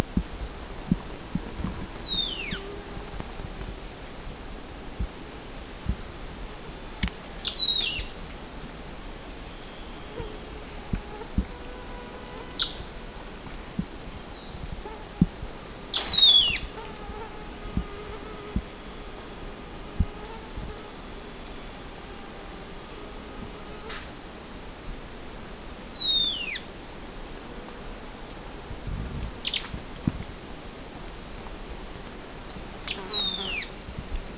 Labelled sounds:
Spot-winged Antbird (Myrmelastes leucostigma)
- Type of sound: call
- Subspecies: subplumbeus
- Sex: female, male
- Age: adult
- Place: San Lorenzo, Loreto, Peru
- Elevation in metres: 160
- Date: 2022-11-05 07:00